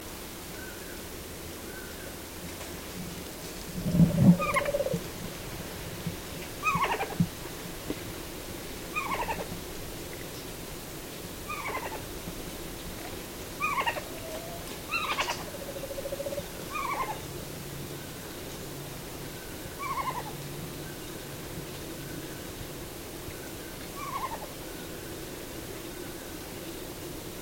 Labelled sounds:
Western Screech Owl (Megascops kennicottii)
- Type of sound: begging call, song
- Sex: female, male
- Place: Rubio Canyon, Altadena, San Gabriel Mountains, Los Angeles County, California, United States
- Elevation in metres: 550
- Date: 2016-04-27 20:02
- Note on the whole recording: Female solicitation calls, some male vocalizations, and possible sounds of mating. Recorded in a deep, moist canyon with white alder, canyon live oak, California bay, bigleaf maple, and areas of chaparral. The stream in the canyon was dry. Equipment: Sony PCM-M10, Sennheiser ME62, and a Telinga 22 inch parabola. Modifications to the file: none